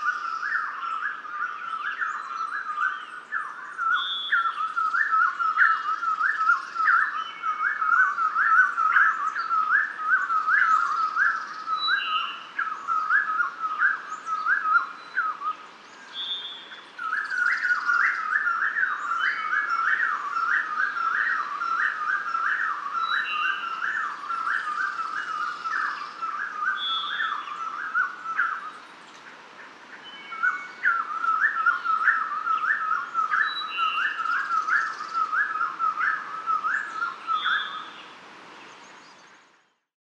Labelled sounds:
Spotted Wood Quail (Odontophorus guttatus)
- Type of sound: song